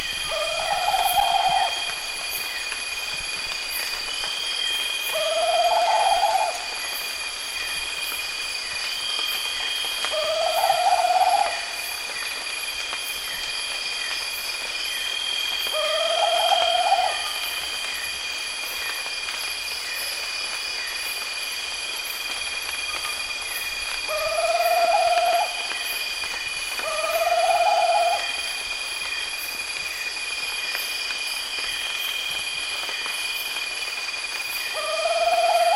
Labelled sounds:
Large Frogmouth (Batrachostomus auritus)
- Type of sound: song
- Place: Taman Negara, Sungai Relau, Merapoh, Pahang, Malaysia
- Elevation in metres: 180
- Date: 2013-09-08 20:00